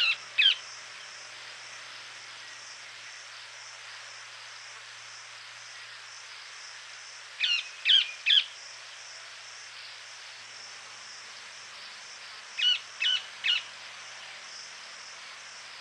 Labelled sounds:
Black-hooded Antwren (Formicivora erythronotos)